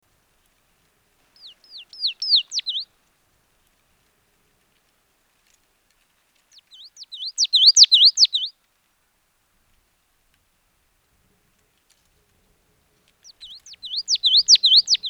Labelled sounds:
Somali Bunting (Emberiza poliopleura)
- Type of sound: song
- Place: Awash National Park, Ethiopia
- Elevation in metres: 1000
- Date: 2014-12-25 10:30
- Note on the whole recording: natural vocalization; song from the same bird as in XC266842